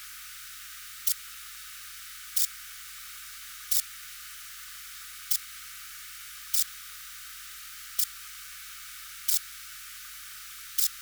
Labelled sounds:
Maquis Bush-cricket (Rhacocleis silvestrii)
- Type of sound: calling song